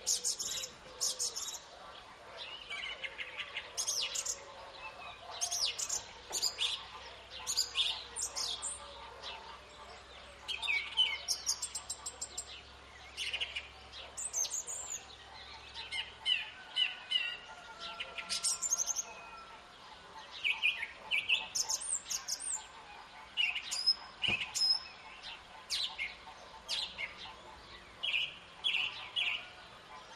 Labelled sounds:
Song Thrush (Turdus philomelos)
- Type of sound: song